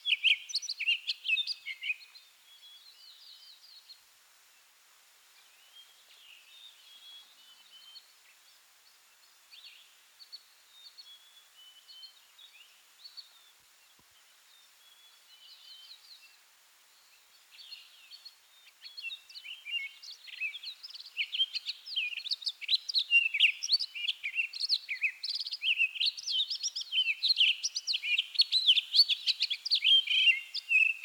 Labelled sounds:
Townsend's Solitaire (Myadestes townsendi)
- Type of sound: song